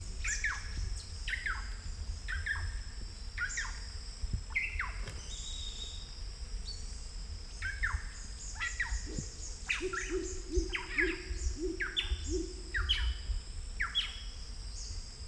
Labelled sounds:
Fiji Wattled Honeyeater (Foulehaio taviunensis)
- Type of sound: call
- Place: Cakaudrove, Northern Division, Fiji
- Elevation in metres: 280
- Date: 2017-07-30 10:15